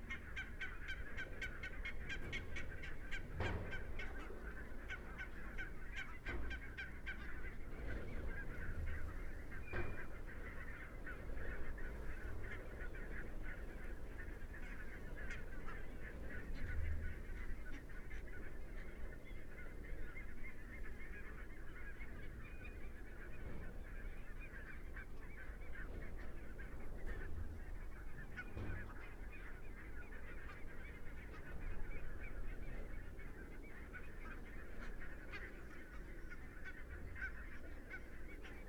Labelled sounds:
Barnacle Goose (Branta leucopsis)